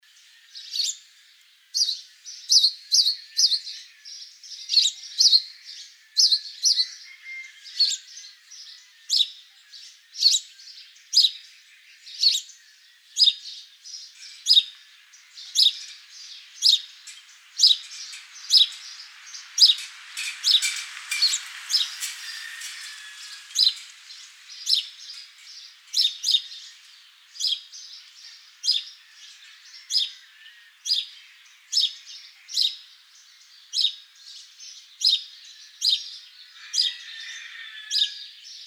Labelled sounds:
House Sparrow (Passer domesticus)
- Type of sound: call
- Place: Santiago, Baja California Sur, Mexico
- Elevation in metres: 110
- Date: 2019-02-23 07:38
- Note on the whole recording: more than one bird vocalizing